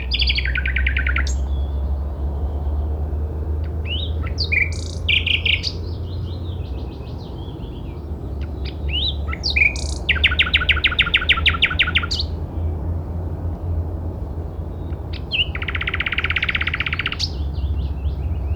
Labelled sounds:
Common Nightingale (Luscinia megarhynchos)
- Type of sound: song